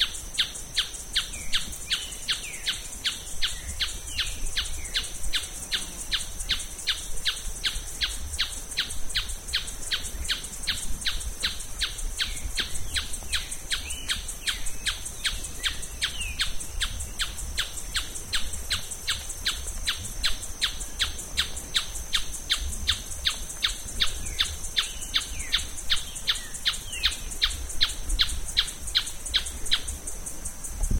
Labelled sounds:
Planalto Tapaculo (Scytalopus pachecoi)
- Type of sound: song